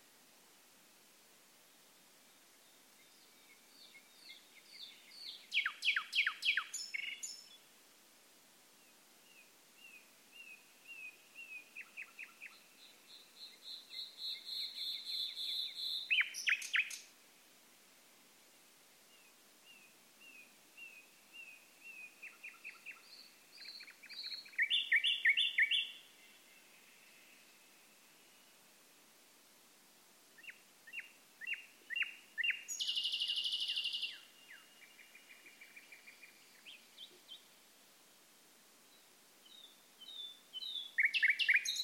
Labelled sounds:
Common Nightingale (Luscinia megarhynchos)
- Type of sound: song